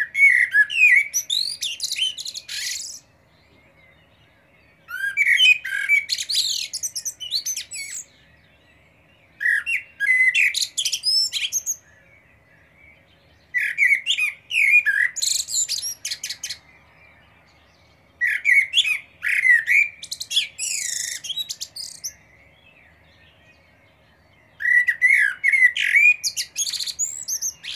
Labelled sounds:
Common Blackbird (Turdus merula)
- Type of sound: song